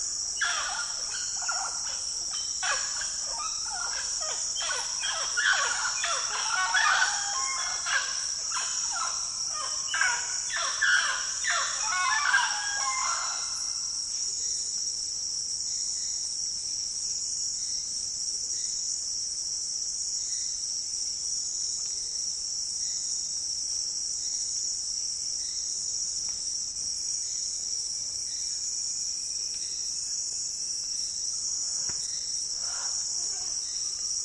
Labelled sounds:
Southern Mealy Amazon (Amazona farinosa)